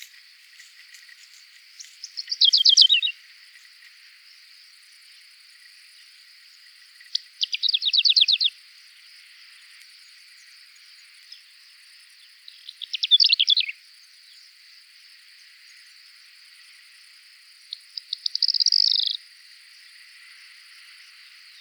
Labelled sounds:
Greater Short-toed Lark (Calandrella brachydactyla)
- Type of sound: song
- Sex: male
- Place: Orbetello, Provincia di Grosseto, Toscana, Italy
- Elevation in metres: 0
- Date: 2014-06-04 19:30